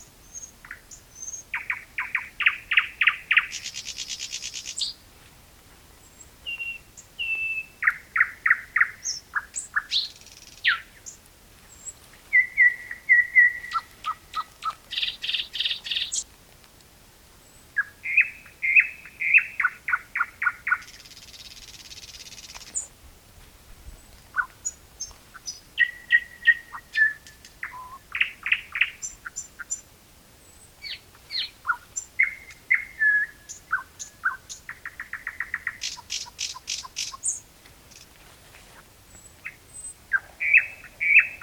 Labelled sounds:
Thrush Nightingale (Luscinia luscinia)
- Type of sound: song